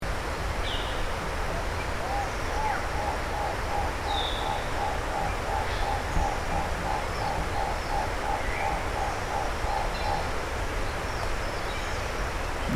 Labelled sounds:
Guinea Turaco (Tauraco persa)
- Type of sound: song
- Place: Lobeke National Park, Headquarters, Mambele, Cameroon
- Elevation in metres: 550
- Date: 2019-03-15 10:00
- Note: Male heard on forest interior at canopy for me. Recording distance was maybe 30 meters